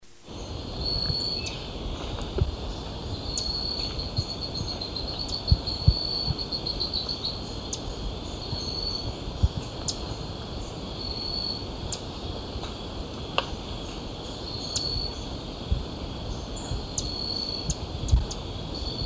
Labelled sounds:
Ashy-throated Bush Tanager (Chlorospingus canigularis)
- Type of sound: call
- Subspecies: signatus
- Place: Morona-Santiago: w-slope Cord. de Cutucú, Ecuador
- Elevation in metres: 1690
- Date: 2002-08-17 18:00